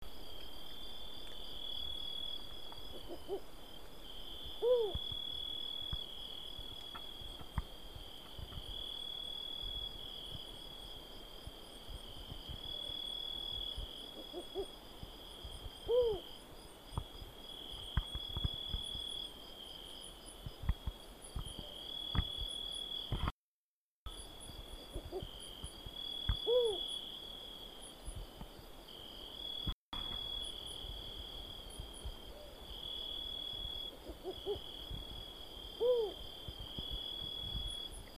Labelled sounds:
Rufous-banded Owl (Strix albitarsis)
- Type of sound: Song
- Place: Cerros del Sira, Peru
- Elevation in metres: 1970
- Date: 2010-08-09 19:25
- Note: After immitations